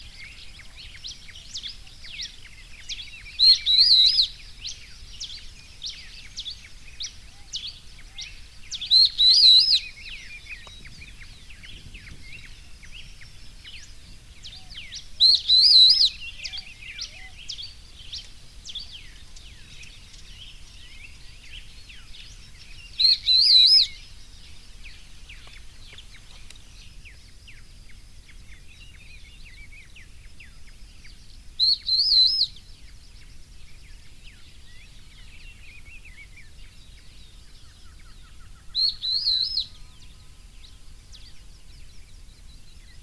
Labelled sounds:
Stripe-backed Antbird (Myrmorchilus strigilatus)
- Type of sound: song
- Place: Canudos, Bahia, Brazil
- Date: 2004-01-26 05:45
- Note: ID certainty 100%. (Archiv. tape 301 side B track 36 seq. A)